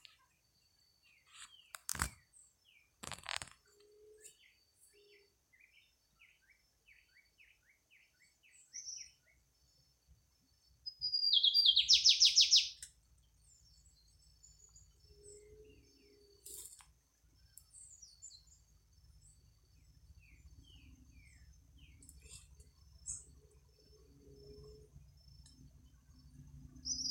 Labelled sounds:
Flavescent Warbler (Myiothlypis flaveola)
- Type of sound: duet